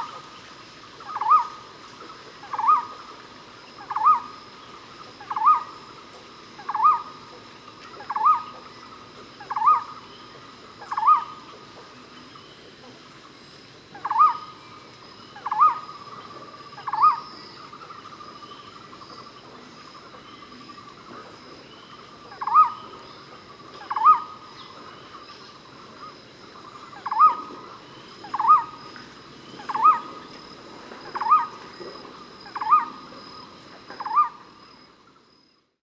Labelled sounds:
Golden-throated Barbet (Psilopogon franklinii)
- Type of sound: song